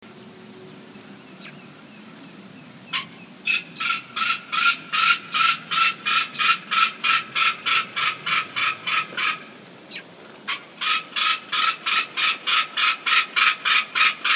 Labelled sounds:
Northern Black Korhaan (Afrotis afraoides)
- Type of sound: song
- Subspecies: afraoides
- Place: Benfontijn Gamereserve, Lejweleputswa, Free State, South Africa
- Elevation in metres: 1200
- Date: 2013-01-21